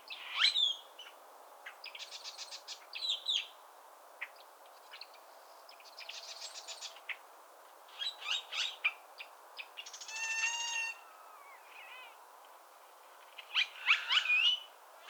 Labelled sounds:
Great-tailed Grackle (Quiscalus mexicanus)